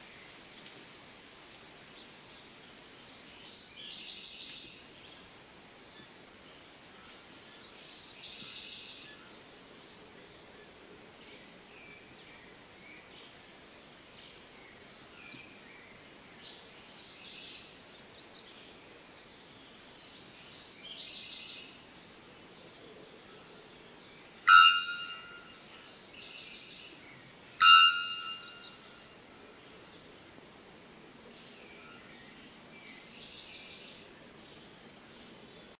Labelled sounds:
Three-wattled Bellbird (Procnias tricarunculatus)
- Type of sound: song